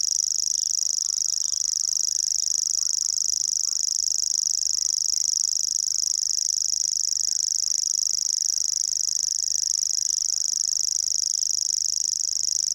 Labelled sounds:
Common Grasshopper Warbler (Locustella naevia)
- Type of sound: song